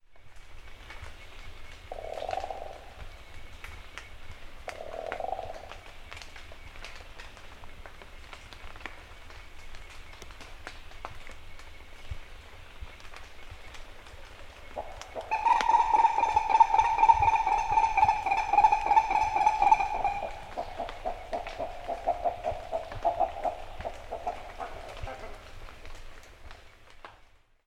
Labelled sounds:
Green Ibis (Mesembrinibis cayennensis)
- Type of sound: song
- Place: Parque Natural Augusto Rushi, São José dos Campos, SP, Brazil
- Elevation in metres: 750
- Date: 2020-05-18 07:00